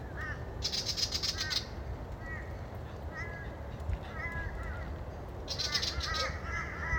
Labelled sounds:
Willie Wagtail (Rhipidura leucophrys)
- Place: Carindale, Brisbane City, Queensland, Australia
- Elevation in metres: 30
- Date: 2022-05-26 17:00